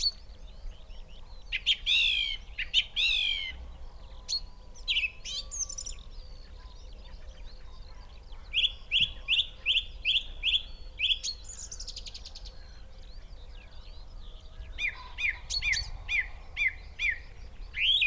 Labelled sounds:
Song Thrush (Turdus philomelos)
- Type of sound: song